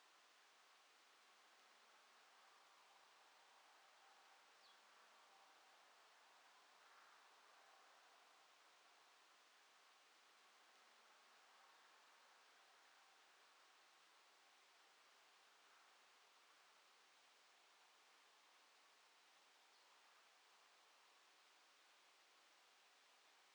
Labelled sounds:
Ortolan Bunting (Emberiza hortulana)
- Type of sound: call, flight call, "tew" call
- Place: Arnhem, Arnhem, Gelderland, Netherlands
- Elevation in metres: 10
- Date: 2017-08-24 03:39